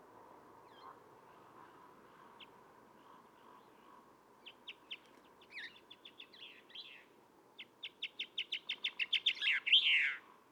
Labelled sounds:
Tenerife Blue Chaffinch (Fringilla teydea)